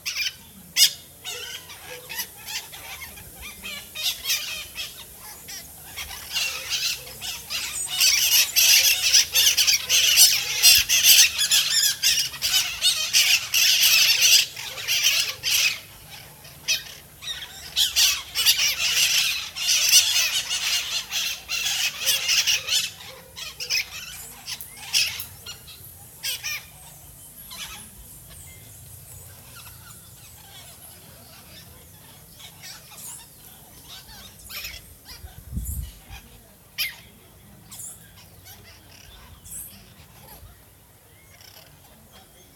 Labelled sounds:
White-eyed Parakeet (Psittacara leucophthalmus)
- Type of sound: song